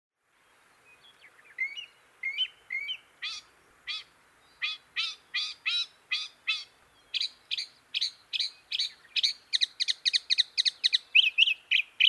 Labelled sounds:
Northern Mockingbird (Mimus polyglottos)
- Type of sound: song
- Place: Proctor Valley Rd, San Diego County, California, United States
- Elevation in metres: 170
- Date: 2020-04-13 08:57